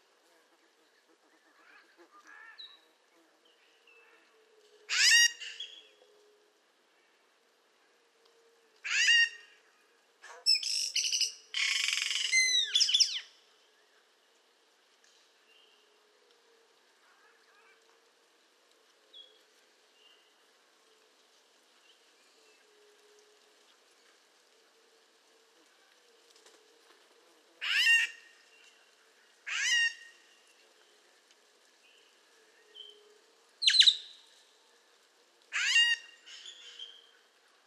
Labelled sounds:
Mexican Cacique (Cassiculus melanicterus)